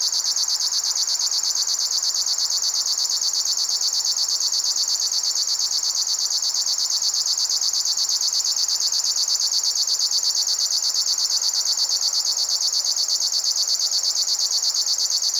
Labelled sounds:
River Warbler (Locustella fluviatilis)
- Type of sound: song